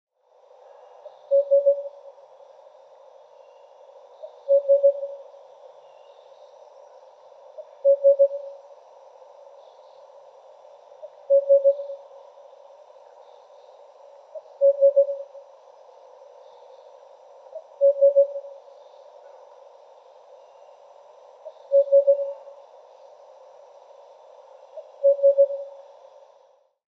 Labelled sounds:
Sunda Cuckoo (Cuculus lepidus)
- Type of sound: song
- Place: Old road area. Fraser's Hill (Bukit Fraser), Pahang, Malaysia
- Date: 2014-05-25 17:30